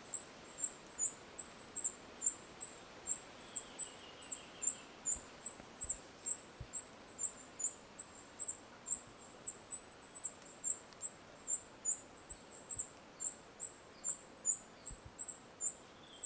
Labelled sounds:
Grey-chinned Hermit (Phaethornis griseogularis)
- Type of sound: song